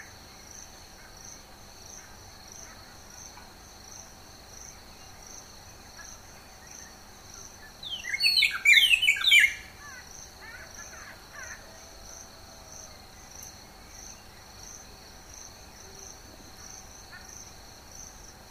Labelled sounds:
White-browed Robin-Chat (Cossypha heuglini)
- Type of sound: song